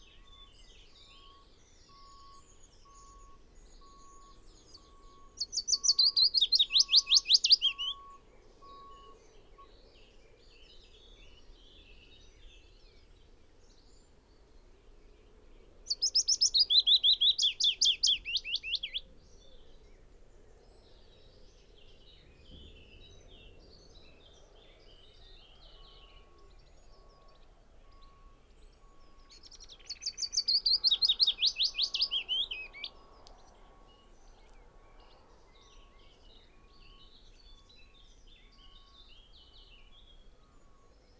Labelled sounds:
Willow Warbler (Phylloscopus trochilus)
- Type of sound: song